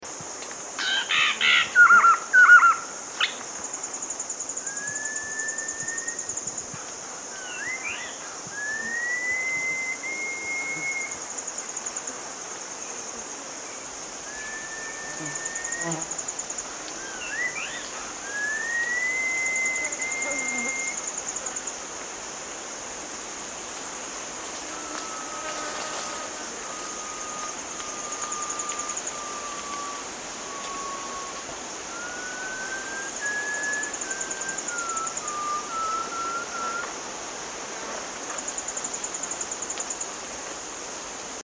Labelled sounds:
Blue-shouldered Robin-Chat (Cossypha cyanocampter)
- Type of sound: song
- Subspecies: cyanocampter
- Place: Kalakpa Forest, Ghana
- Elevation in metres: 70
- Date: 2016-04-18